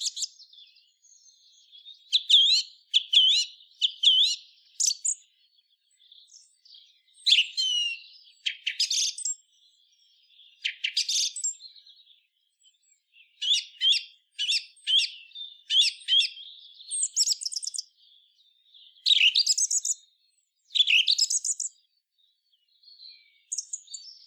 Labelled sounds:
Song Thrush (Turdus philomelos)
- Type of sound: song